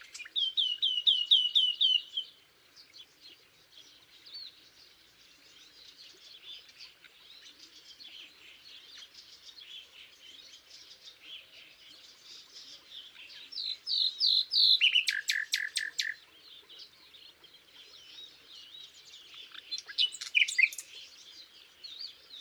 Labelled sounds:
Common Nightingale (Luscinia megarhynchos)
- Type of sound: song